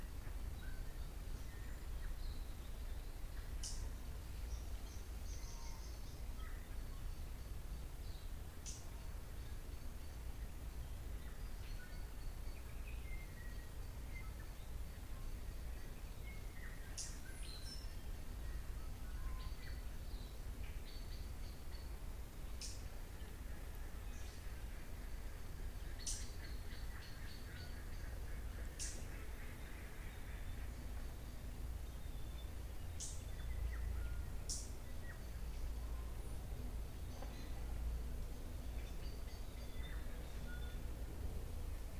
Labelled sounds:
Stitchbird (Notiomystis cincta)
- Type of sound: call
- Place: Rotokare Scenic Reserve (near Rawhitiroa), South Taranaki District, Taranaki, New Zealand
- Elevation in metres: 190
- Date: 2017-05-02 16:45